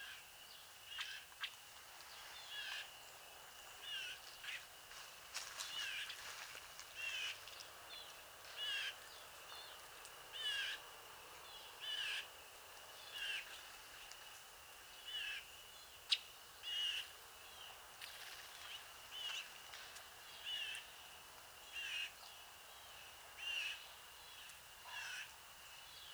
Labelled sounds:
Hepatic Tanager (Piranga hepatica)
- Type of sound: begging call
- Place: San Pablo Etla, San Pablo Etla, Oaxaca, Mexico
- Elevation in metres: 2300
- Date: 2023-07-01 09:27